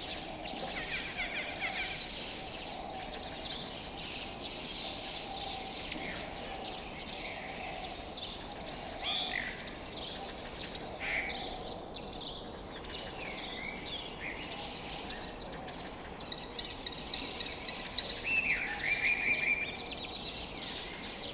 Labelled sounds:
White-cheeked Starling (Spodiopsar cineraceus)
- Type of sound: call